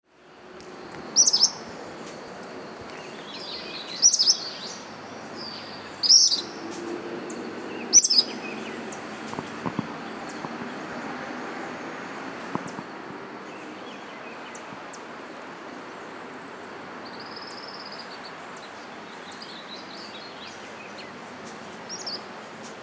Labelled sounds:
Black Phoebe (Sayornis nigricans)
- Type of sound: call, song
- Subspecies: angustirostris
- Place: Parque Universitario (PUEAR), Universidad Nacional de Loja, Loja, Ecuador
- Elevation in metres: 2300
- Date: 2014-01-11 08:30